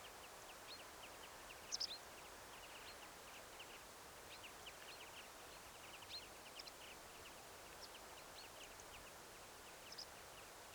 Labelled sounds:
White Wagtail (Motacilla alba)
- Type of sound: flight call
- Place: Armorique Natural Regional Park (near Ouessant), Finistère, Bretagne, France
- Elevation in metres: 30
- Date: 2018-11-02 09:00